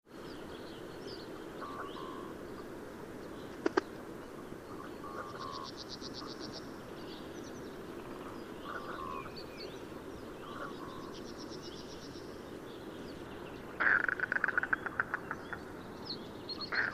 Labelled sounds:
Common Merganser (Mergus merganser)
- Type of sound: song
- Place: Amperna, Brevik, Västergötland, Sweden
- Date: 2008-03-30
- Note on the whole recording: Song from male (low creaking) and female (higher creaking). Increased soundlevel